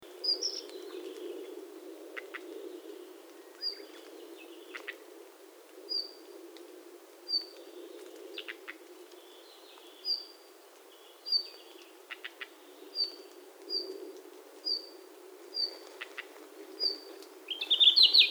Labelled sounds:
Red-flanked Bluetail (Tarsiger cyanurus)
- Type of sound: call, song
- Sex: male
- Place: Mt Fuji, near Fifth Station, Yamanashi Prefecture, Japan
- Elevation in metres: 2300
- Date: 2013-06-29 08:33